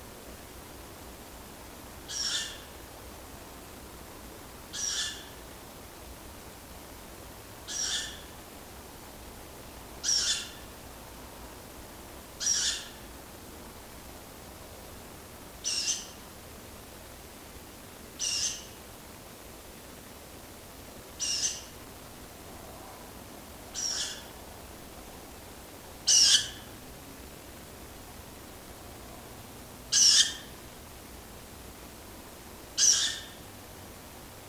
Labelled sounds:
Tawny Owl (Strix aluco)
- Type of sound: begging call